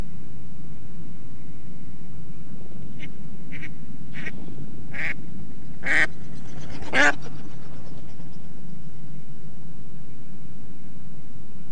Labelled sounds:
Mallard (Anas platyrhynchos)
- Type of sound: nocturnal flight call
- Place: Tacumshane, Wexford, County Wexford, Ireland
- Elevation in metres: 0
- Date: 2022-05-25 02:00